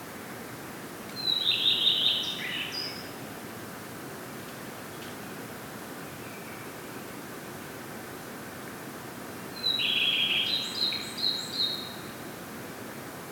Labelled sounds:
Common Redstart (Phoenicurus phoenicurus)
- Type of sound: song